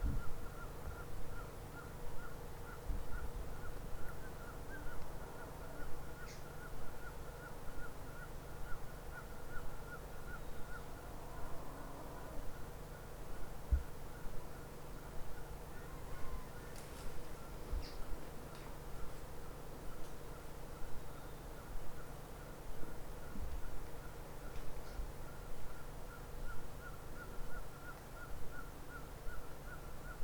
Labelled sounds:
Masked Trogon (Trogon personatus)
- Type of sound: call, song
- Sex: male
- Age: adult
- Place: Reserva Guaquira, Vereda Pueblo Nuevo, Ubaque, Cundinamarca, Colombia
- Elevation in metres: 2800
- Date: 2020-01-06 07:30
- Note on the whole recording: Same male as XC558160